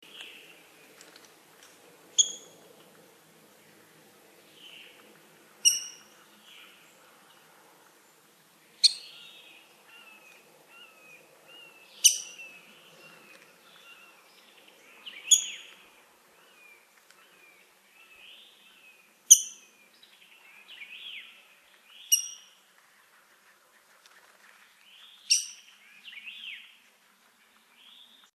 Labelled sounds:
Rose-breasted Grosbeak (Pheucticus ludovicianus)
- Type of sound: call
- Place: Congaree NP, SC, United States
- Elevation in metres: 30
- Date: 2001-09-30 00:00